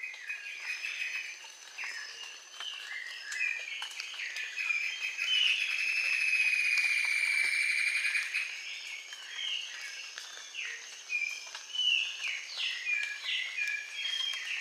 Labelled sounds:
Straight-billed Woodcreeper (Dendroplex picus)